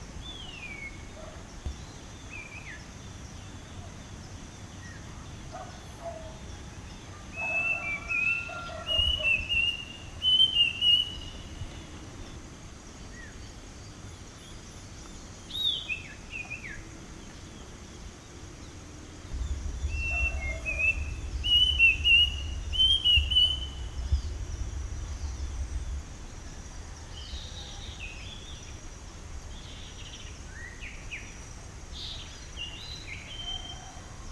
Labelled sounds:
Common Iora (Aegithina tiphia)
- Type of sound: song